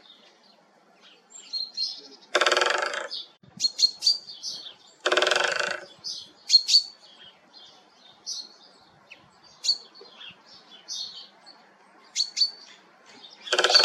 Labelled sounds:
Great Spotted Woodpecker (Dendrocopos major)
- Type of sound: drumming